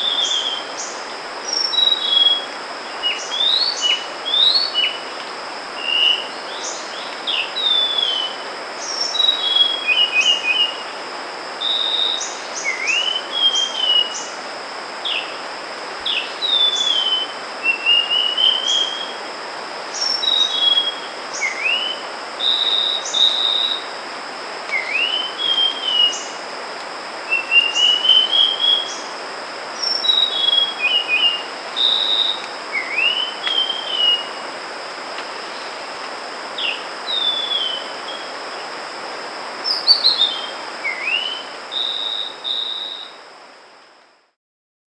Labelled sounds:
White-tailed Flycatcher (Cyornis concretus)
- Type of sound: song